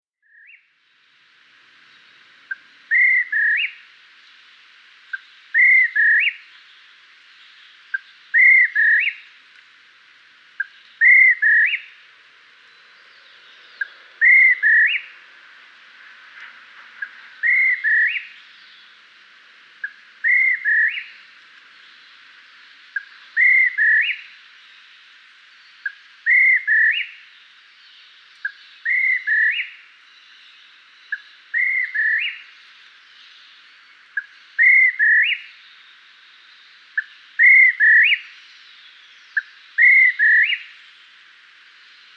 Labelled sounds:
Dusky Nightjar (Antrostomus saturatus)
- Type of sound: song
- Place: Mirador de Quetzales, km70 Cerro de la Muerte, San José, Costa Rica
- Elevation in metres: 2750
- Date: 2010-03-18 05:10